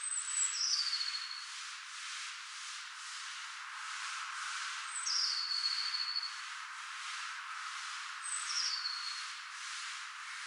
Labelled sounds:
Eurasian Blue Tit (Cyanistes caeruleus)
- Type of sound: song